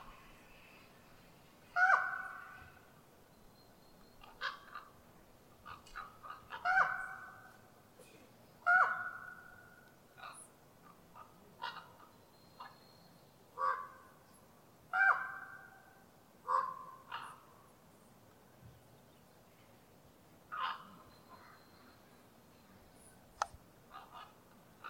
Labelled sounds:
Northern Raven (Corvus corax)
- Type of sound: call